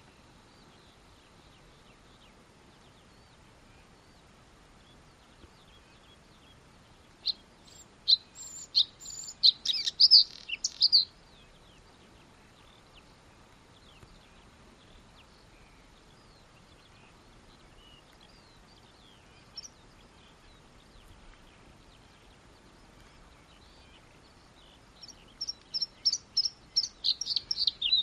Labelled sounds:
Bluethroat (Luscinia svecica)
- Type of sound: song